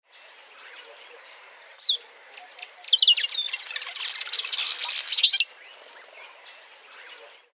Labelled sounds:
Little Weaver (Ploceus luteolus)
- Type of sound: song
- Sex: male
- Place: Queen Elizabeth National Park, Bushenyi, Western Region, Uganda
- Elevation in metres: 950
- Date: 2015-03-04 06:18
- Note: Habitat: garden, shrubland